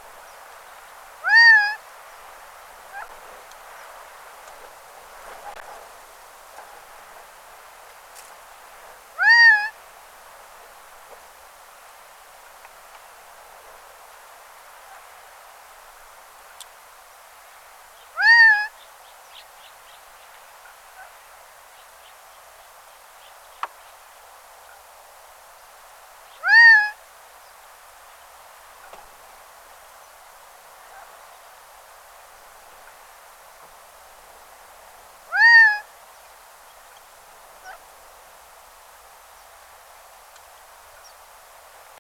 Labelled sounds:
Gambel's Quail (Callipepla gambelii)
- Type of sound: call